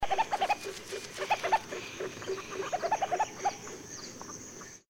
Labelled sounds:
Western Plantain-eater (Crinifer piscator)
- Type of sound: call
- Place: Kombo Central, West Coast Region, Gambia
- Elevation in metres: 20
- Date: 2018-06-17 07:00